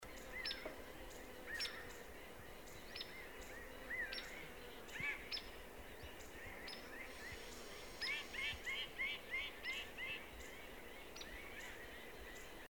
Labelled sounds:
Hairy Woodpecker (Leuconotopicus villosus)
- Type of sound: call
- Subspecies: scrippsae
- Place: La Corona Arriba, Sierra San Pedro Martir, Baja California, Mexico
- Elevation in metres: 2400
- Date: 2001-06-16